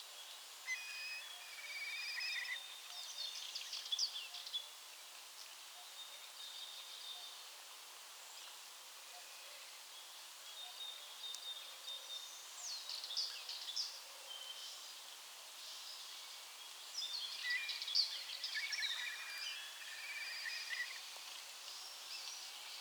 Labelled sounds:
Black Kite (Milvus migrans)
- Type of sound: flight call